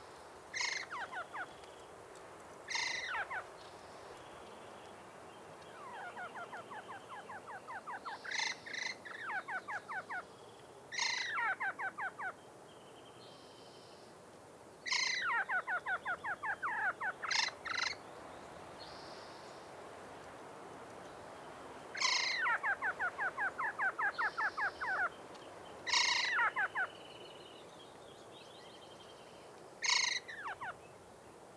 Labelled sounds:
Mountain Quail (Oreortyx pictus)
- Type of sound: call